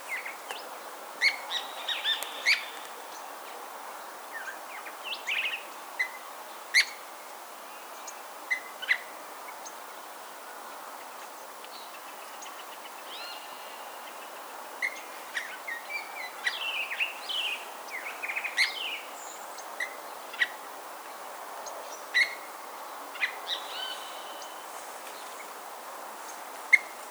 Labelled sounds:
Nutting's Flycatcher (Myiarchus nuttingi)
- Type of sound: call